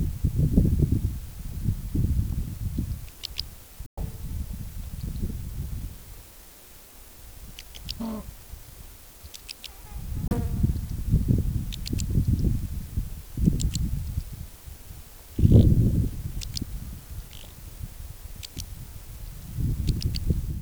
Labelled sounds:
Sphingonotus insularis